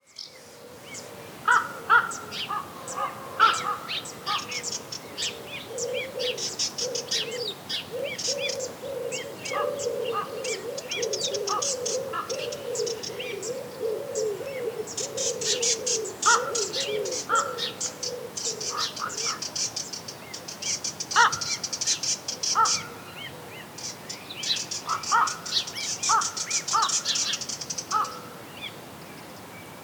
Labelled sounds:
Northern Raven (Corvus corax)
- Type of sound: call, flight call
- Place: Torre D'Aires, Luz de Tavira, Tavira, Faro District, Portugal
- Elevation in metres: 0
- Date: 2022-03-23 11:46